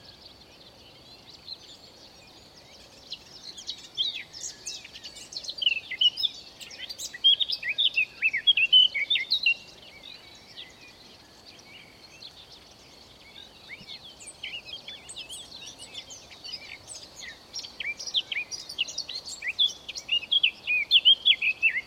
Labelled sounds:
Eurasian Blackcap (Sylvia atricapilla)
- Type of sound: song